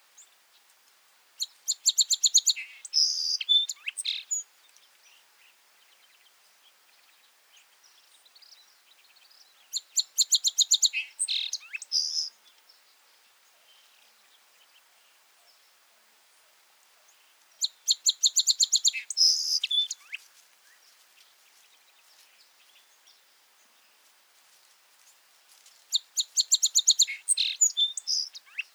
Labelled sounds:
Song Sparrow (Melospiza melodia)
- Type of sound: song